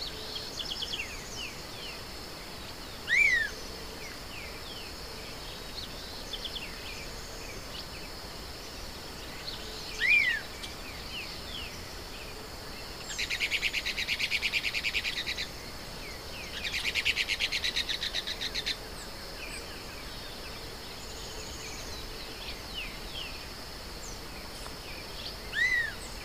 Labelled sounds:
Large Elaenia (Elaenia spectabilis)